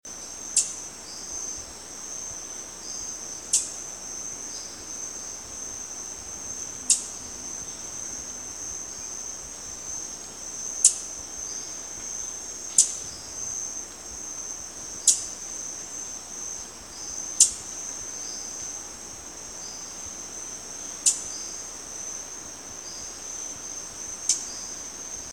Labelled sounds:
Orange-billed Sparrow (Arremon aurantiirostris)
- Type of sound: call
- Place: La Selva, Sarapiqui, Heredia, Costa Rica
- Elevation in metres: 35
- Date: 1993-12-06